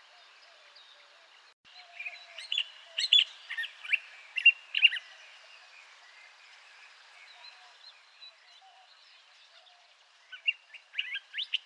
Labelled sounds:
Curve-billed Thrasher (Toxostoma curvirostre)
- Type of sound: song